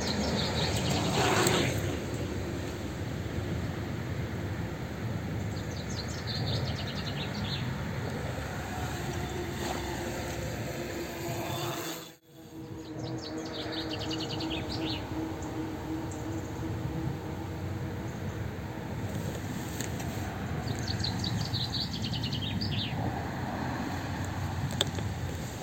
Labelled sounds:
Common Chaffinch (Fringilla coelebs)
- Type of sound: song